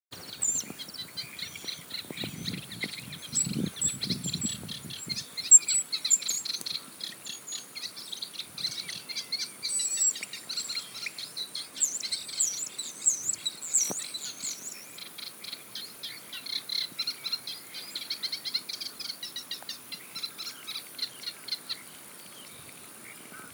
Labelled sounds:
Eurasian Reed Warbler (Acrocephalus scirpaceus)
- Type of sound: song
- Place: Skaw on Unst, United Kingdom
- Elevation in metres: 40
- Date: 2021-06-06 06:30